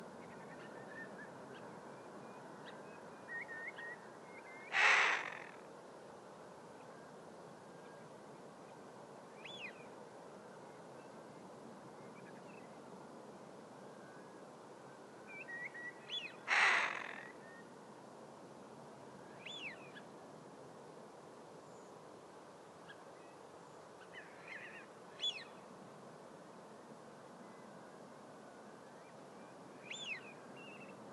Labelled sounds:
Eurasian Wigeon (Mareca penelope)
- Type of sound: call
- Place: Barleycove, County Cork, Ireland
- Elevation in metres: 0
- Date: 2022-12-15 08:00